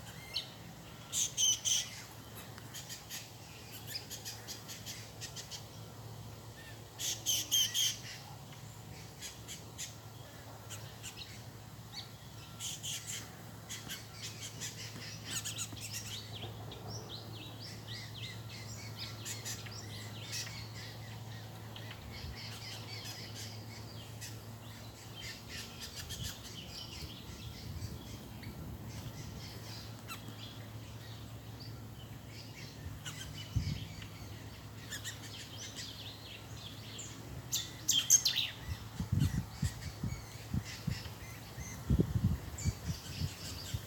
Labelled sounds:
Brown Honeyeater (Lichmera indistincta)
- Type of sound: call